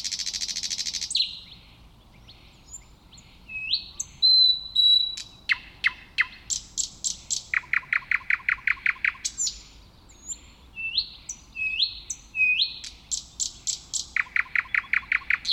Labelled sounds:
Thrush Nightingale (Luscinia luscinia)
- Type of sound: song